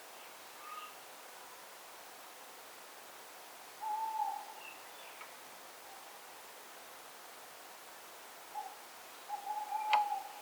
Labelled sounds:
Tawny Owl (Strix aluco)
- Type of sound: call, song
- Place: Domme, Dordogne, Nouvelle-Aquitaine, France
- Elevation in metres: 260
- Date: 2018-04-28 23:00